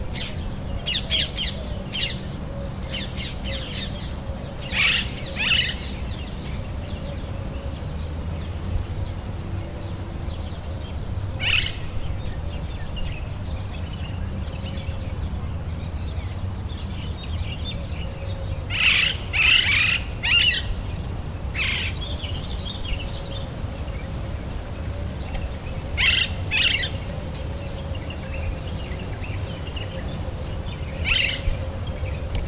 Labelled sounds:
Alexandrine Parakeet (Psittacula eupatria)
- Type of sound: call
- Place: Mushreef Palace Gardens, United Arab Emirates
- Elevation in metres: 10
- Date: 2014-06-18 18:30
- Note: At least two bird, possibly juveniles, in a tall Eucalypt tree with other birds in the vicinity. A pre-roost gathering